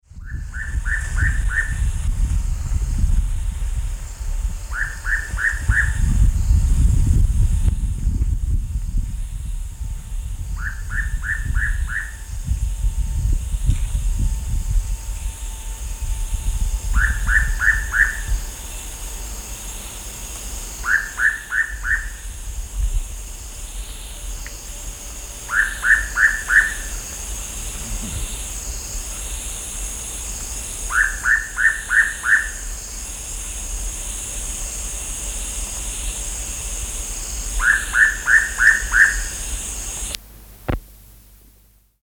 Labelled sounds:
Azure-breasted Pitta (Pitta steerii)
- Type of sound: Song
- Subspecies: steerii
- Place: PICOP, Bislig, Mindanao, Philippines
- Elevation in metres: 50
- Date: 1998-03-14